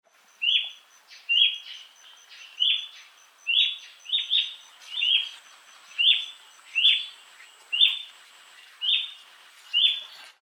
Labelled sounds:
Red-tailed Greenbul (Criniger calurus)
- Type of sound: call
- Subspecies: emini
- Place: Kirimia, Semuliki National Park, Bundibugyo, Western Region, Uganda
- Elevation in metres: 700
- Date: 2015-03-07 13:53